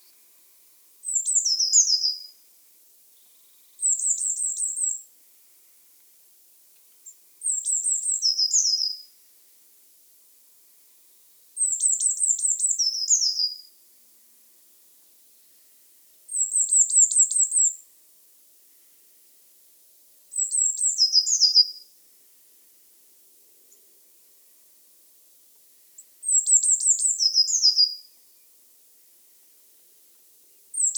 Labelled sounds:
Eurasian Blue Tit (Cyanistes caeruleus)
- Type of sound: song